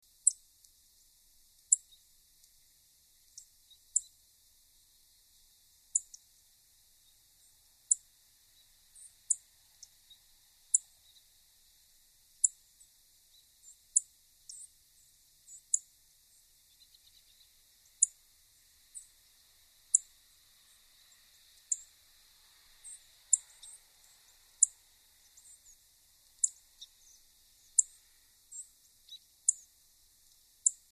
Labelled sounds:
Chipping Sparrow (Spizella passerina)
- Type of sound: alarm call
- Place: Huntingdon Valley, PA, United States
- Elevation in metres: 50
- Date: 2012-11-11 08:30